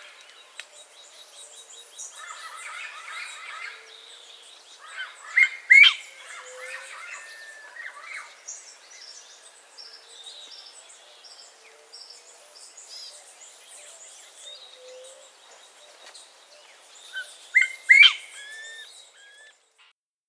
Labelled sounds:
Crested Bobwhite (Colinus cristatus)
- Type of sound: song